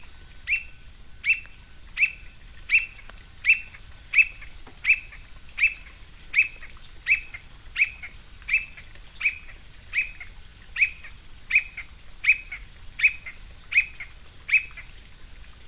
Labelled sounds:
Squirrel Cuckoo (Piaya cayana)